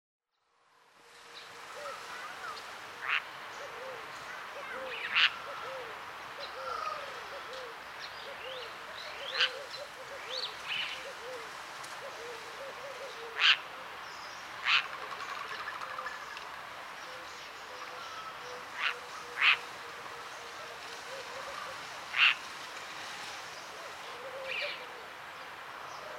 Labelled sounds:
Eurasian Hoopoe (Upupa epops)
- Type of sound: call
- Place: Simbo resort, Lake Langano, Ethiopia
- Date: 2015-12-08 17:00